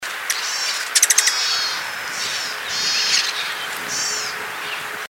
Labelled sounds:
Blue-tailed Emerald (Chlorostilbon mellisugus)
- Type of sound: flight call
- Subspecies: caribaeus
- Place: 20km south of Coro, Falcón, Venezuela
- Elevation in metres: 60
- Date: 2006-08-07 17:50
- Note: Flight call from male